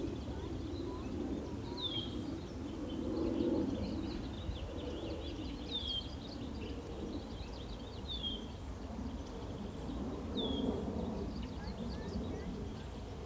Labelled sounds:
Hermit Thrush (Catharus guttatus)
- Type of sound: call
- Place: Hollywood Reservoir Trailhead (near Los Angeles), Los Angeles County, California, United States
- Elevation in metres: 220
- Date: 2024-04-04 08:30